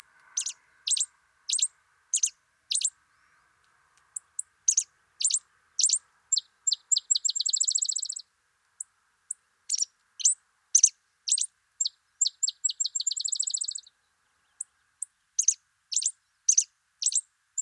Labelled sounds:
Botteri's Sparrow (Peucaea botterii)
- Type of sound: subsong
- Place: Laguna de Texcoco, Texcoco Municipality, Estado de México, Mexico
- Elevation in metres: 2200
- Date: 2022-08-17 10:14